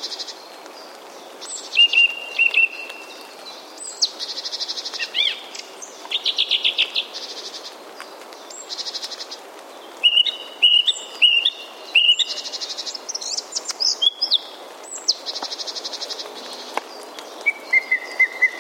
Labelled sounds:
Song Thrush (Turdus philomelos)
- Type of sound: song